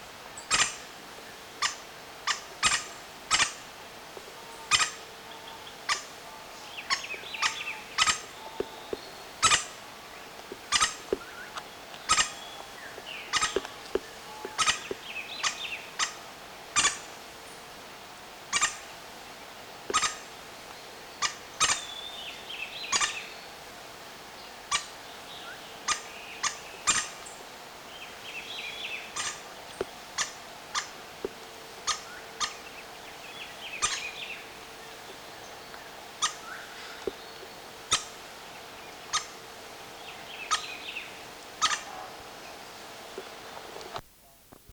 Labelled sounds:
Guayaquil Woodpecker (Campephilus gayaquilensis)
- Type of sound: call